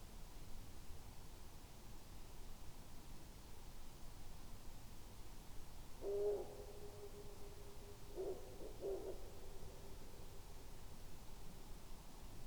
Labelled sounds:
Ural Owl (Strix uralensis)
- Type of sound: song